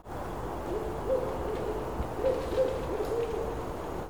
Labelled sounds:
Barred Owl (Strix varia)
- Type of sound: song
- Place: Loxahatchee NWR, Palm Beach County, Florida, United States
- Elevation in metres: 10
- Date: 2016-04-26 06:40
- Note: Singing from Cypress swamp about 100 yards away